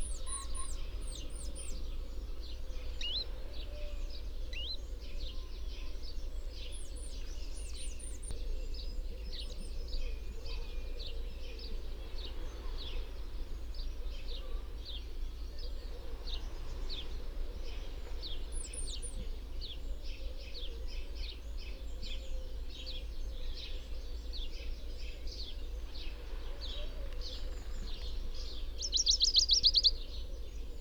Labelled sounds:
Western Bonelli's Warbler (Phylloscopus bonelli)